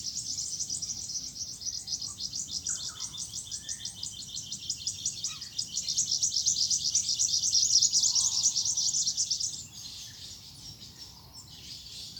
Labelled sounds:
Red-backed Fairywren (Malurus melanocephalus)
- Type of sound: song